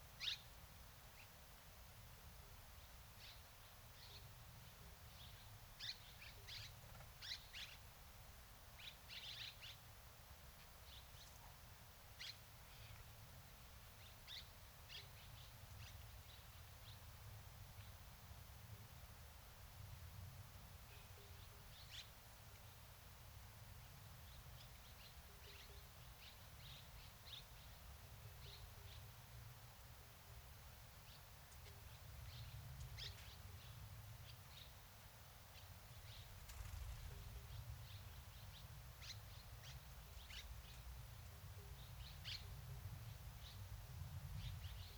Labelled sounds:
Red-rumped Swallow (Cecropis daurica)
- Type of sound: flight call